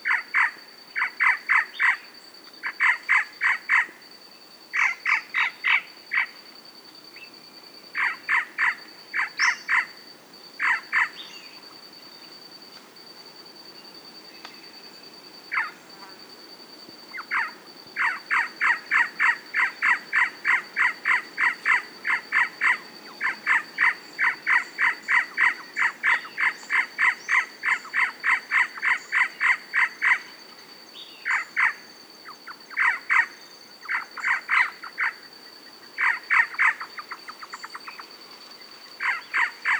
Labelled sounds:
Great Antshrike (Taraba major)
- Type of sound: call